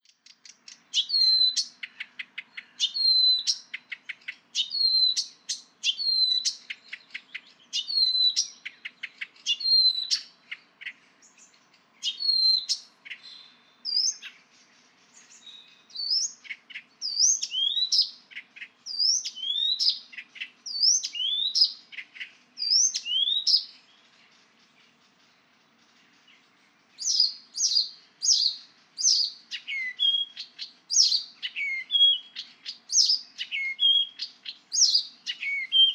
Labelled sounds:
Blyth's Reed Warbler (Acrocephalus dumetorum)
- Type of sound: song
- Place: Patholmsviken, Umeå Municipality, Västerbottens län, Sweden
- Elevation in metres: 0
- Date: 2022-06-21 06:00